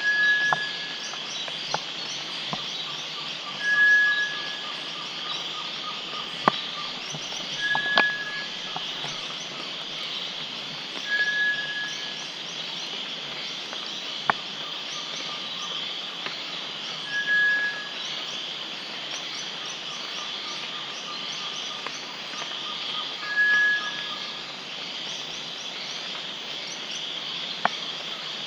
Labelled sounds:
Cinereous Tinamou (Crypturellus cinereus)
- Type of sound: song